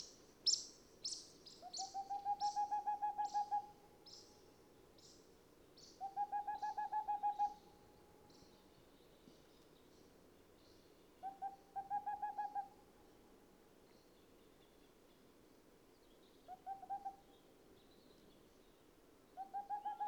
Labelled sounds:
Boreal Owl (Aegolius funereus)
- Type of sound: song